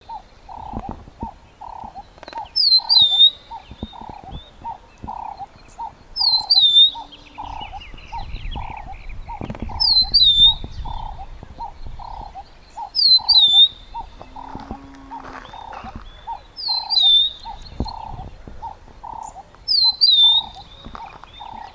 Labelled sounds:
Rufous-naped Lark (Mirafra africana)
- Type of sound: call
- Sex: male, uncertain
- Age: adult
- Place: Thornveld near Maselspoort, Bloemfontein, Free State, South Africa
- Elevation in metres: 1300
- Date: 2021-11-13 09:30